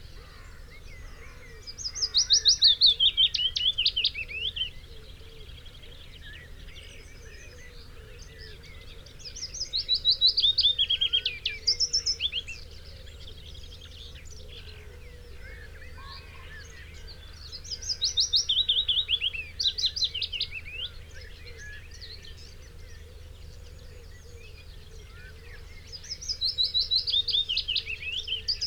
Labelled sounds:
Willow Warbler (Phylloscopus trochilus)
- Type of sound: song